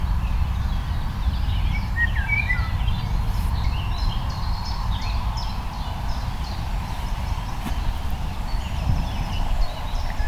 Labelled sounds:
Eurasian Golden Oriole (Oriolus oriolus)
- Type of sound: song
- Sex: male
- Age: adult
- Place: Wijgmaalbroek Natuurpunt (near Leuven), Vlaams-Brabant, Vlaanderen, Belgium
- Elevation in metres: 10
- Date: 2020-05-09 11:30